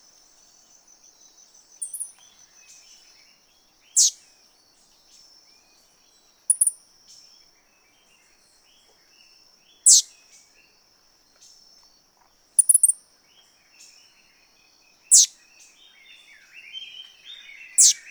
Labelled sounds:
Silver-throated Tanager (Tangara icterocephala)
- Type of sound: call